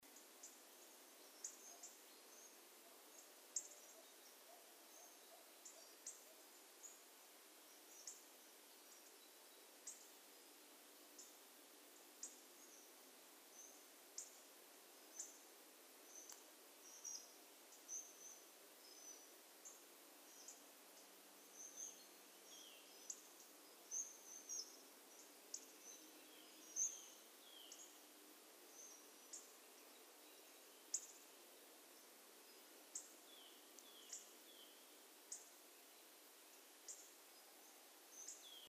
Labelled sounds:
Hawfinch (Coccothraustes coccothraustes)
- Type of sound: call
- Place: Elzetterbosch, Vijlen, Zuid-Limburg, Netherlands
- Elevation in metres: 200
- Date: 2009-03-29
- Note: Both calltypes: ssrie and pzik